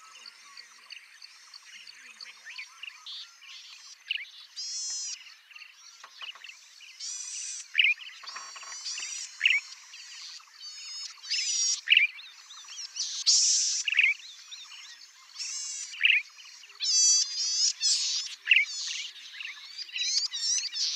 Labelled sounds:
Golden-headed Cisticola (Cisticola exilis)